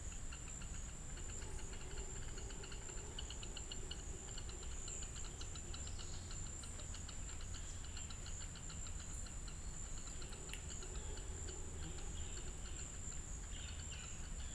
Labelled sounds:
Plain-brown Woodcreeper (Dendrocincla fuliginosa)
- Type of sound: song